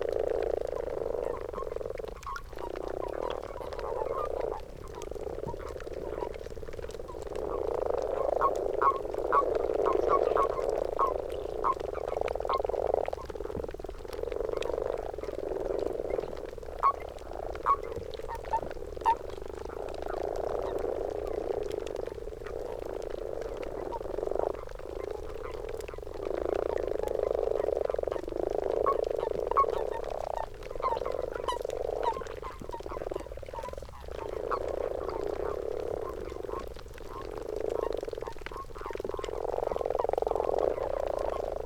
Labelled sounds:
Common Frog (Rana temporaria)
- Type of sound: advertisement call